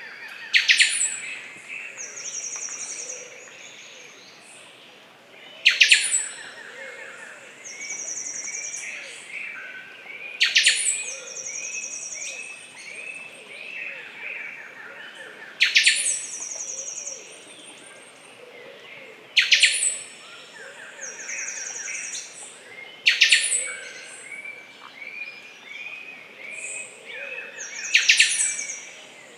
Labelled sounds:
Buffy-fronted Seedeater (Sporophila frontalis)
- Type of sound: song